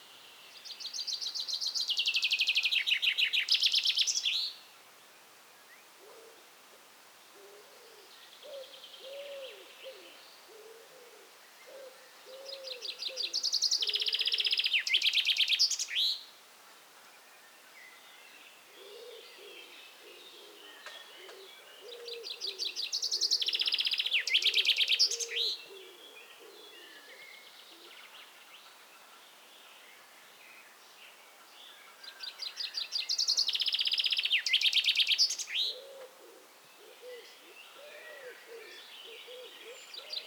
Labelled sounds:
Common Chaffinch (Fringilla coelebs)
- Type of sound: song
- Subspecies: coelebs
- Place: Cauroy-lès-Hermonville, Marne, Grand Est, France
- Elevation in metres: 110
- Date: 2019-06-22 13:30
- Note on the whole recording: Bird singing from the top of a tall tree near a village, on the edge of the woods. Background noise: slight breeze Distance: <15m Equipment: Tascam DR-100mkIII + Sennheiser ME66/K6 + Rycote Super Softie Edits: -6dB high-pass filter at 1000Hz